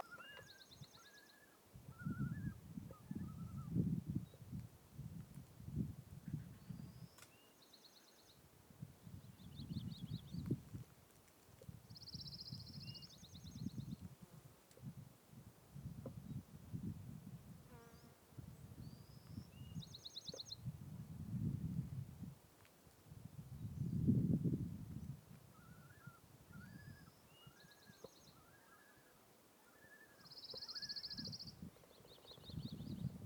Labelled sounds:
Common Loon (Gavia immer)
- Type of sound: call
- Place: Whitethorn, Humboldt County, California, United States
- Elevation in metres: 750
- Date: 2015-04-03 12:59